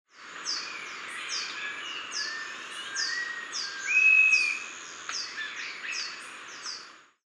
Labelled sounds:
Rufous Mourner (Rhytipterna holerythra)
- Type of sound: song
- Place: Ibe Igar trail, Nusagandi, Panama
- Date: 2015-02-22 7:00